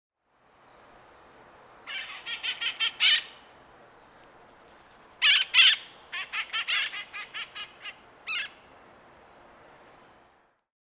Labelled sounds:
Red-masked Parakeet (Psittacara erythrogenys)
- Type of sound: flight call
- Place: Point Loma Nazarene University, San Diego, California, United States
- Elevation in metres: 100
- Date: 2019-09-11 08:51